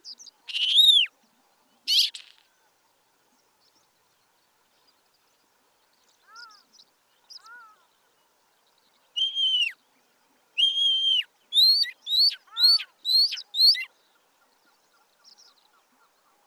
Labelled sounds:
Isabelline Wheatear (Oenanthe isabellina)
- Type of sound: song